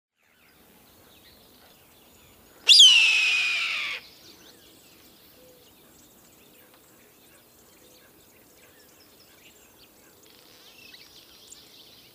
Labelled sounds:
Red-tailed Hawk (Buteo jamaicensis)
- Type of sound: call
- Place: Otay Lakes, San Diego Co., California, United States
- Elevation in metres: 140
- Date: 2015-05-03 06:41
- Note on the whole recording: one on eucalytus tree